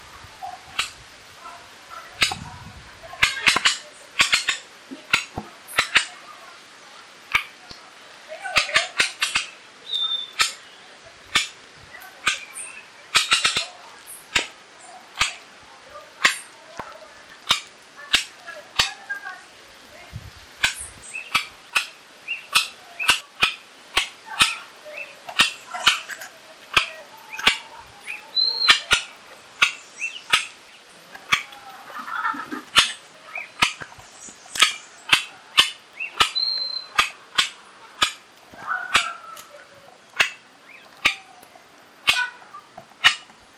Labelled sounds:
Crested Oropendola (Psarocolius decumanus)
- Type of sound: alarm call
- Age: adult
- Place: Reserva do Setor Sítio de Recreio Caraíbas-Goiânia, Goiás, Brazil
- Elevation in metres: 750
- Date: 2020-05-09 11:55